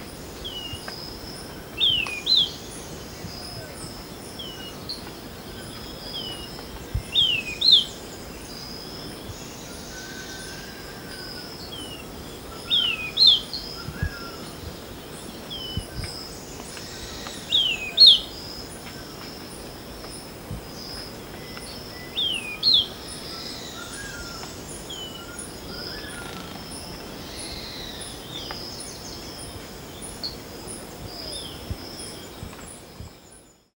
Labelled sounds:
Golden-faced Tyrannulet (Zimmerius chrysops)
- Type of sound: dawn song